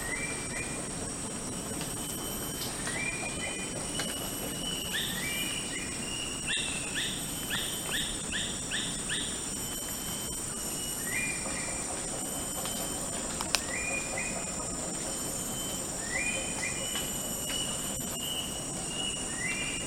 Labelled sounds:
Changeable Hawk-Eagle (Nisaetus cirrhatus)
- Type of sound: call